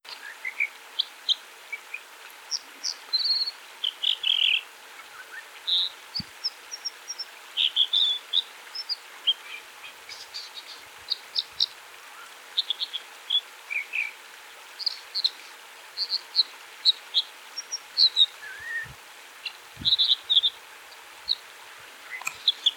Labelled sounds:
American Dipper (Cinclus mexicanus)
- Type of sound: song
- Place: Anchorage, North Slope Borough, Alaska, United States
- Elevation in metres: 340
- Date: 2023-05-07 08:00